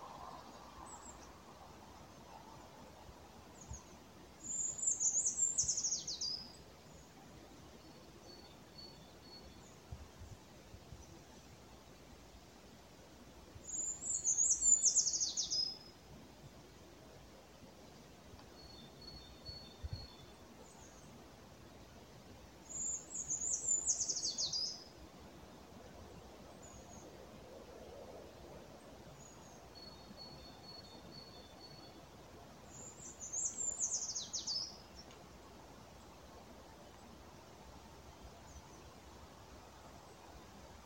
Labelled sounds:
Eurasian Treecreeper (Certhia familiaris)
- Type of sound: song